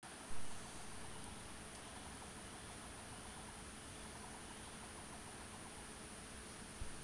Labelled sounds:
Chinese Barbet (Psilopogon faber)
- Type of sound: call
- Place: Sanming, Fujian, China
- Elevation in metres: 380
- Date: 2023-04-28 15:05